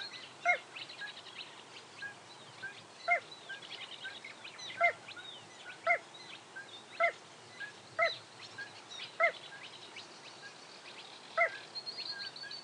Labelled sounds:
Little Crake (Zapornia parva)
- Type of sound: song